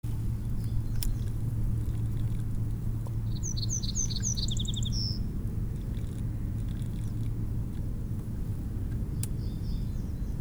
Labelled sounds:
Little Bunting (Emberiza pusilla)
- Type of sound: song
- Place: Noyabrsk, Gorod Noyabr'sk, Yamalo-Nenetskiy, Russian Federation
- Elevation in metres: 90
- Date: 2018-05-31 10:00